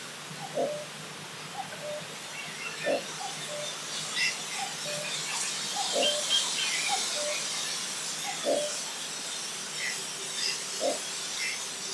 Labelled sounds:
Little Bittern (Ixobrychus minutus)
- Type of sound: call
- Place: Comuna Pardina, Județul Tulcea, Romania
- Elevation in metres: 0
- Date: 2014-06-28 07:00